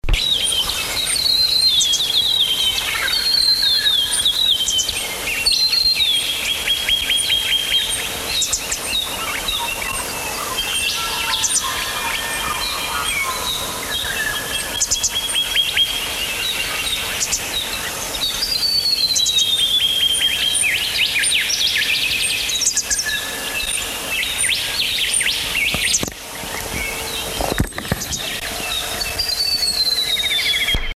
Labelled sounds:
White-throated Gerygone (Gerygone olivacea)
- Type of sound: song
- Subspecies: olivacea
- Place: Wollemi National Park (near Nullo Mountain), New South Wales, Australia
- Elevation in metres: 650
- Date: 1988-10-22 08:30